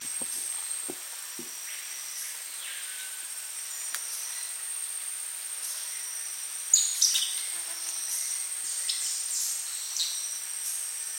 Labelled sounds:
Golden-headed Manakin (Ceratopipra erythrocephala)
- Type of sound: call, song
- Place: Kourou, piste de la Montagne Plomb, French Guiana
- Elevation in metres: 10
- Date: 2018-10-14 10:30